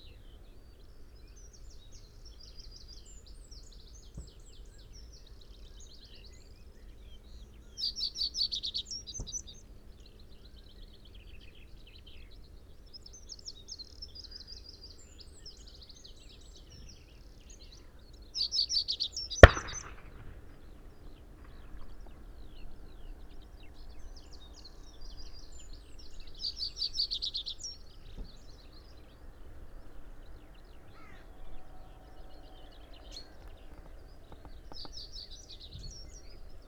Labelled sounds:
Common Reed Bunting (Emberiza schoeniclus)
- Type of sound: song